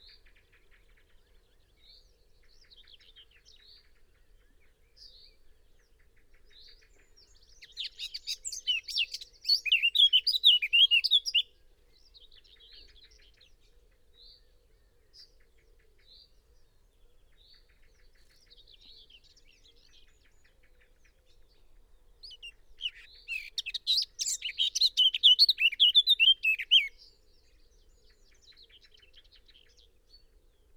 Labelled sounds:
Eurasian Blackcap (Sylvia atricapilla)
- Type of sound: song